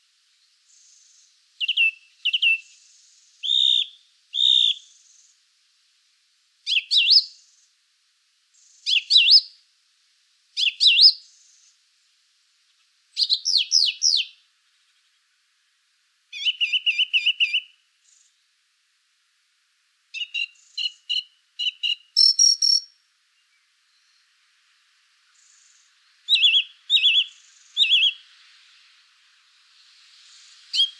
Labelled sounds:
Song Thrush (Turdus philomelos)
- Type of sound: song